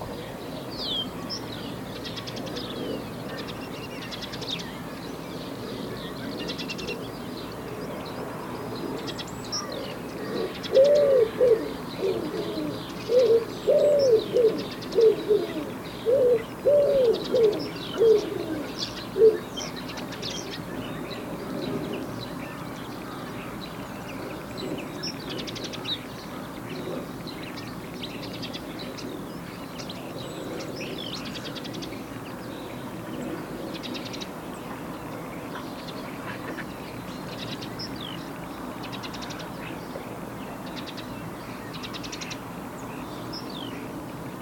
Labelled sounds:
Common Wood Pigeon (Columba palumbus)
- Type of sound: song